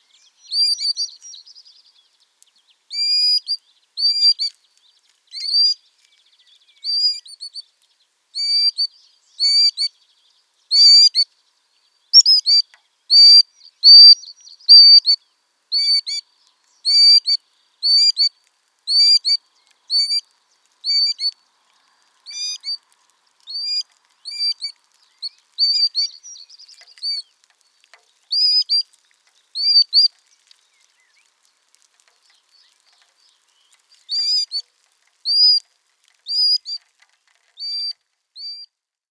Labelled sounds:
Common Sandpiper (Actitis hypoleucos)